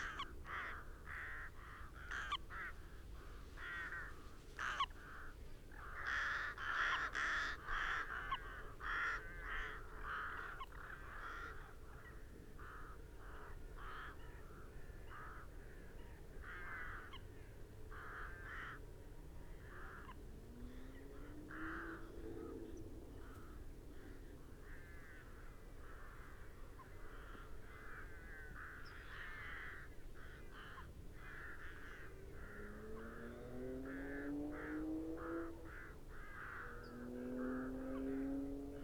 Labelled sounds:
Rook (Corvus frugilegus)